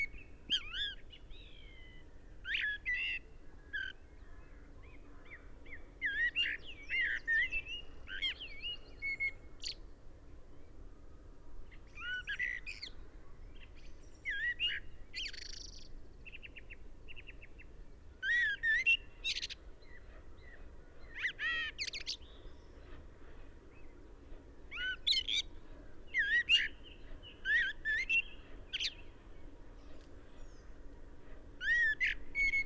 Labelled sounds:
Common Blackbird (Turdus merula)
- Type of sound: song
- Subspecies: merula
- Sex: male
- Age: adult
- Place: Ryedale Disrict, (near Helperthorpe), North Yorkshire, England, United Kingdom
- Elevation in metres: 80
- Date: 2020-03-30 06:26